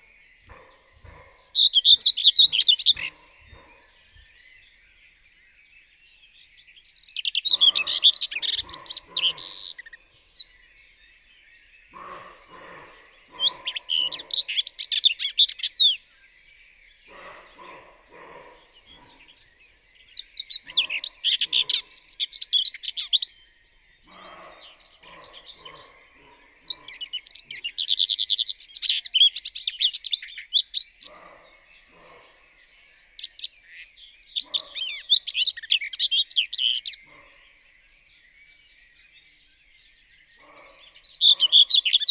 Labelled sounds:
Common Whitethroat (Curruca communis)